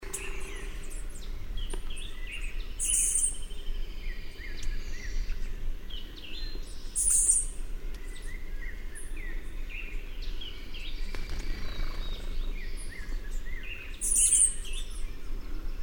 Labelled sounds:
Uniform Finch (Haplospiza unicolor)
- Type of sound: song
- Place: Intervales State Park. Carmo road, Brazil
- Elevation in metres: 900
- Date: 2003-10-08 06:45